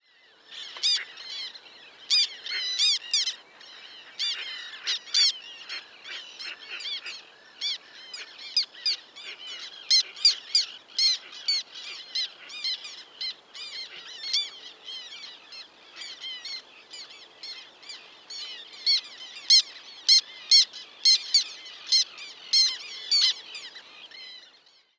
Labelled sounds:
Black Tern (Chlidonias niger)
- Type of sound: call, flight call
- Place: Aardlapalu, Kastre Rural Municipality, Tartu maakond, Estonia
- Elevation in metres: 30
- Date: 2021-07-11 06:00